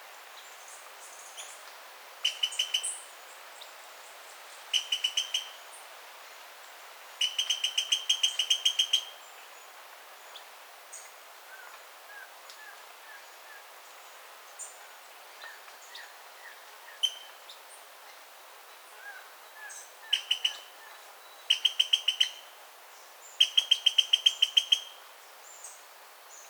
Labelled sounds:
Scale-crested Pygmy Tyrant (Lophotriccus pileatus)
- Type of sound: call
- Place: RNA Arrierito Anqioqueño, Anorí, Antioquia, Colombia
- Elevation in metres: 1600
- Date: 2020-03-09 08:30